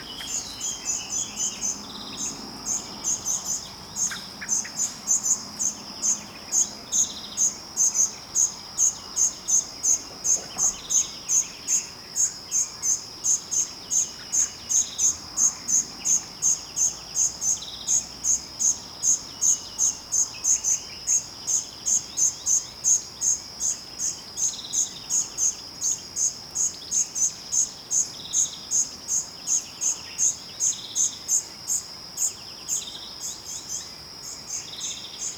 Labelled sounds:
European Serin (Serinus serinus)
- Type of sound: begging call
- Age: juvenile
- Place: Santiago (near Tavira), Tavira, Faro, Portugal
- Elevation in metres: 10
- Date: 2019-05-02 19:34